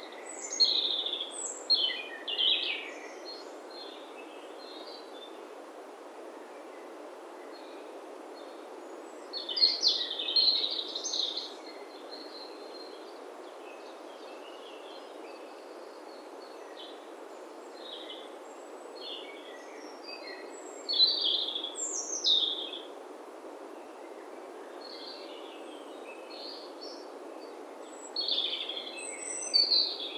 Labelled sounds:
European Robin (Erithacus rubecula)
- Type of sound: song